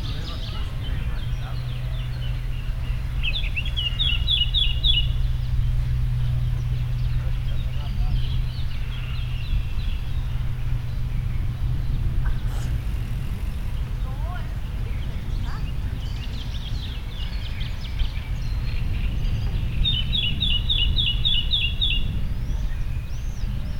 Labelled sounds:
Eurasian Blackcap (Sylvia atricapilla)
- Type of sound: song